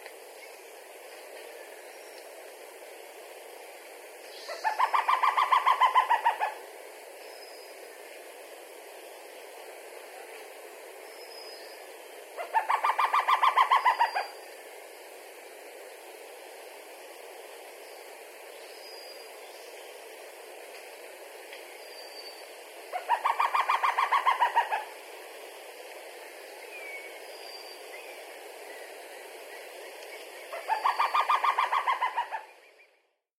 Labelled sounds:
Lattice-tailed Trogon (Trogon clathratus)
- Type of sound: song